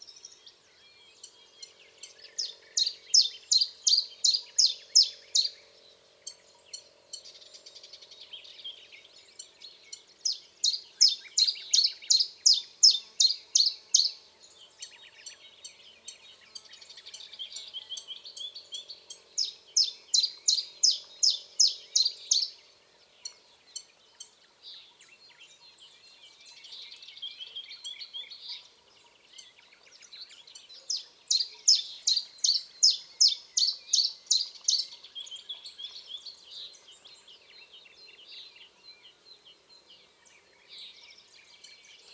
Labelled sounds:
Common Chiffchaff (Phylloscopus collybita)
- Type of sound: song